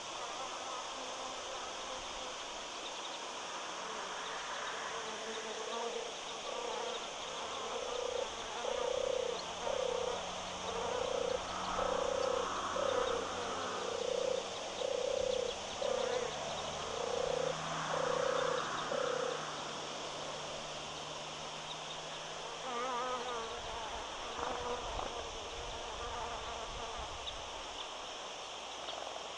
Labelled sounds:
European Turtle Dove (Streptopelia turtur)
- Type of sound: song